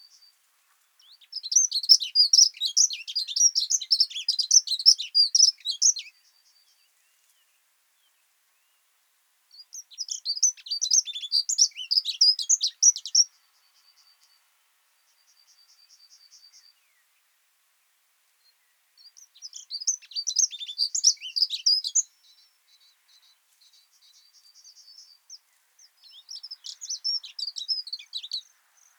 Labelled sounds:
Dunnock (Prunella modularis)
- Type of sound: song
- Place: Saint-Amand-les-Eaux, Nord, Hauts-de-France, France
- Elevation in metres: 20
- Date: 2018-06-18 18:30